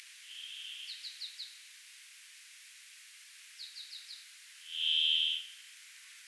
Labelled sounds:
Brambling (Fringilla montifringilla)
- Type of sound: call
- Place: Baikal Ringing Station, Tankhoy, Irkutsk, Russian Federation
- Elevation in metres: 440
- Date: 2018-06-09 08:29